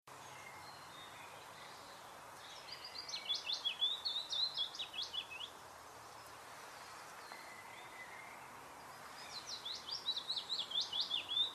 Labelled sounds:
Willow Warbler (Phylloscopus trochilus)
- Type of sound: song, file with filter
- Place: Königstuhl Heidelberg, Germany
- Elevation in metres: 350
- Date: 2017-04-30 11:30